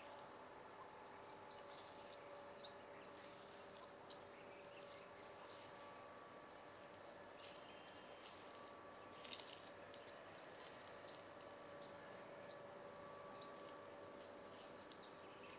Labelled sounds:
Purple Sunbird (Cinnyris asiaticus)